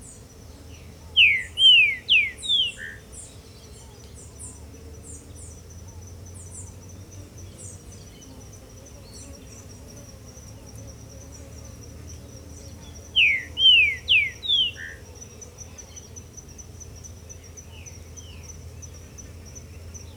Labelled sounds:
Green-winged Saltator (Saltator similis)
- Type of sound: song